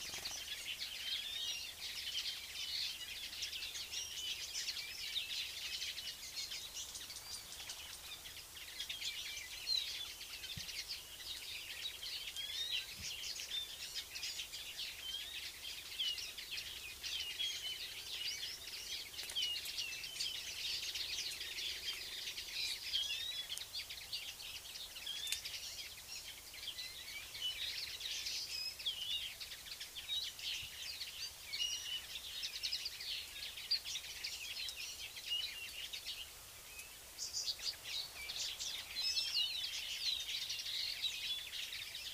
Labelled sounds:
Common Linnet (Linaria cannabina)